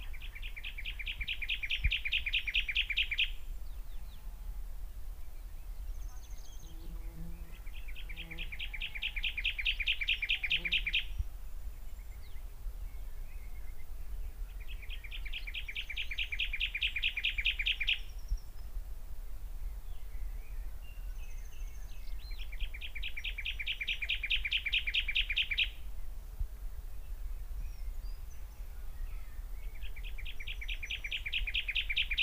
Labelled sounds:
Bangwa Forest Warbler (Bradypterus bangwaensis)
- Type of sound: song